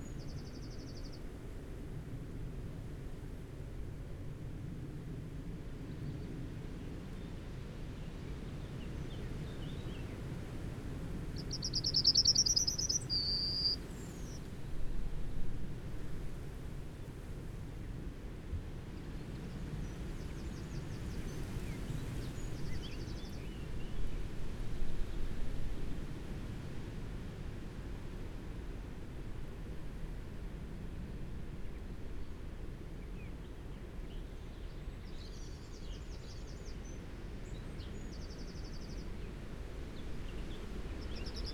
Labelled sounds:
Yellowhammer (Emberiza citrinella)
- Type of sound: song